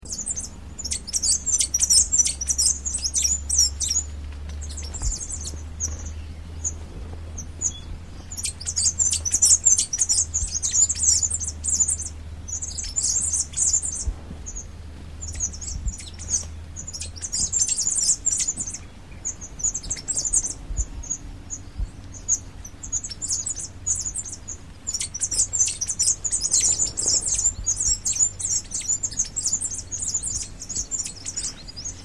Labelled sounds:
Rust-and-yellow Tanager (Thlypopsis ruficeps)
- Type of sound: song?
- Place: Corani high, Cochabamba, Bolivia
- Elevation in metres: 2600
- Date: 1992-08-27
- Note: A little party